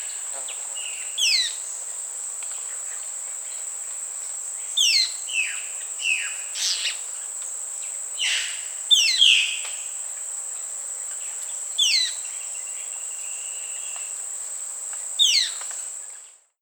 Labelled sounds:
Dot-winged Antwren (Microrhopias quixensis)
- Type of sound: call
- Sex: male
- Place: Reserva Natural Palmarí, Rio Javarí, AM, Brazil
- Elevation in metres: 80
- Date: 2018-09-25 07:30